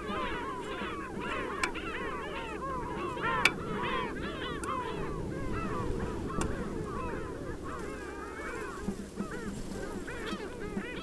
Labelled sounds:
Caspian Gull (Larus cachinnans)
- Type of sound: alarm call